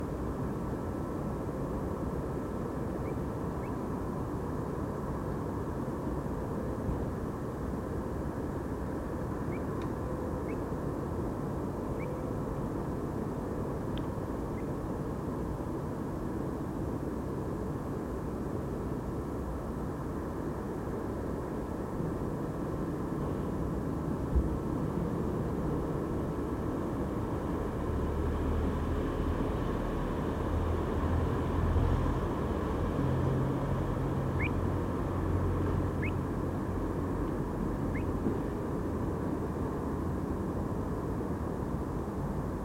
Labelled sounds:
Pied Avocet (Recurvirostra avosetta)
- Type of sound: flight call, nocturnal flight call
- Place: Chesterton, Cambridge, United Kingdom
- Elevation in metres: 10
- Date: 2019-02-24 22:45
- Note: Three sets of calls, clearest at 0:34